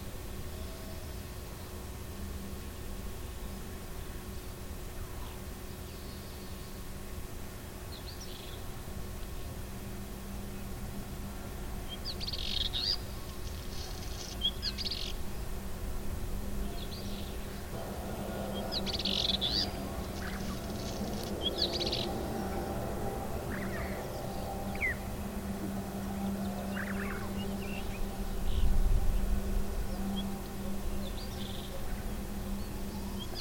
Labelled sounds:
Black Redstart (Phoenicurus ochruros)
- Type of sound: song